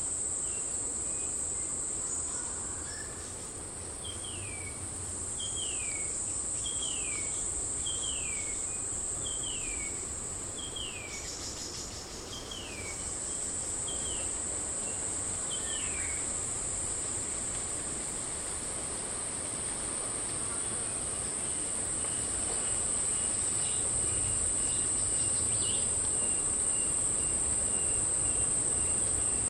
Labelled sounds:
White-eared Monarch (Carterornis leucotis)
- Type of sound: call